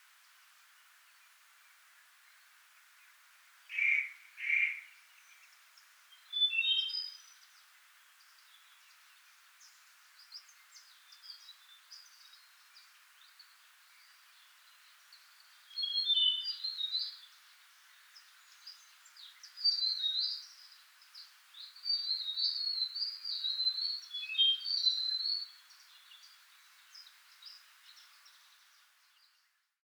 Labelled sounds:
White-tailed Robin (Myiomela leucura)
- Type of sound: song